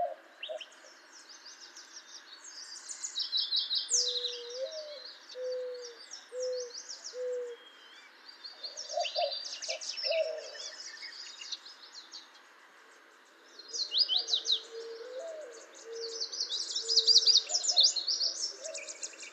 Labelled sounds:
Curve-billed Thrasher (Toxostoma curvirostre)